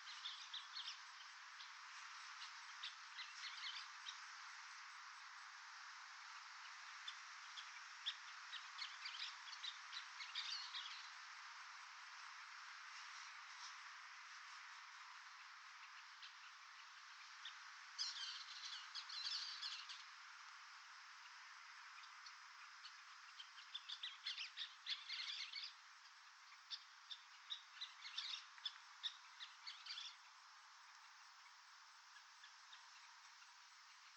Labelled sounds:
Scissor-tailed Flycatcher (Tyrannus forficatus)
- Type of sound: call